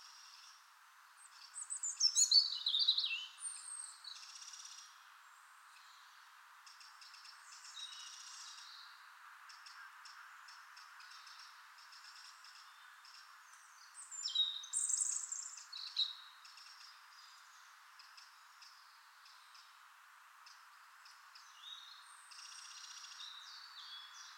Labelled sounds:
European Robin (Erithacus rubecula)
- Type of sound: song